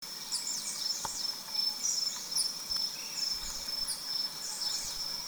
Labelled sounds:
Stripe-breasted Starthroat (Heliomaster squamosus)
- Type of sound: flight call
- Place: Montanha, Espírito Santo, Brazil
- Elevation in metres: 190
- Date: 2018-03-02 06:00
- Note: FCF2389 - Fonoteca Casa da Floresta